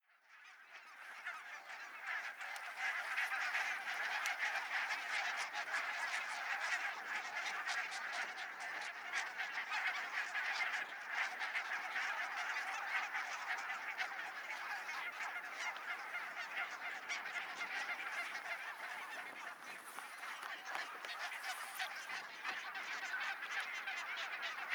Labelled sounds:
Barnacle Goose (Branta leucopsis)
- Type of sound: call
- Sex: female, male
- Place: Schiermonnikoog, Schiermonnikoog, Friesland, Netherlands
- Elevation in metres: 0
- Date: 2018-03-18 13:00